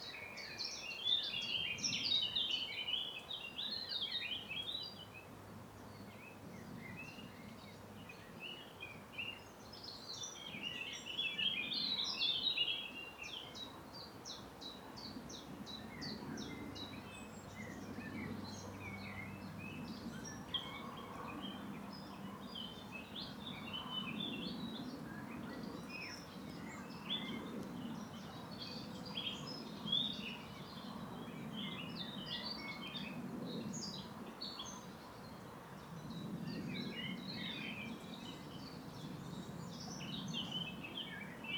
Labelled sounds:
Eurasian Blackcap (Sylvia atricapilla)